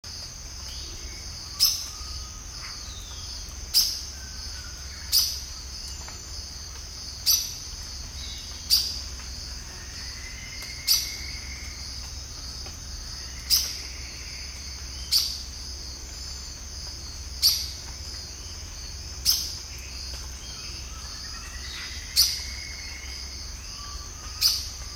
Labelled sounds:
Black-tailed Leaftosser (Sclerurus caudacutus)
- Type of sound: call
- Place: Centro de Investigación y Conservación de Río Los Amigos (CICRA), Peru
- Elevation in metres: 260
- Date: 2018-06-12 07:30